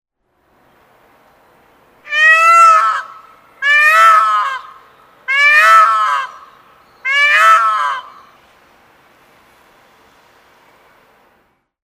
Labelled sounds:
Indian Peafowl (Pavo cristatus)
- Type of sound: song
- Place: Cape Canaveral, Brevard County, Florida, United States
- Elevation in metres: 0
- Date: 2018-03-25 08:06
- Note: they are numerous throughout the Cape Canaveral neighborhoods